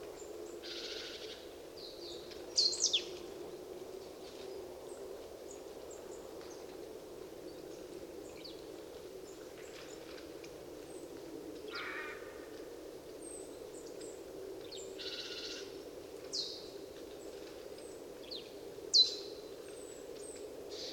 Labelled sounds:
Long-tailed Tit (Aegithalos caudatus)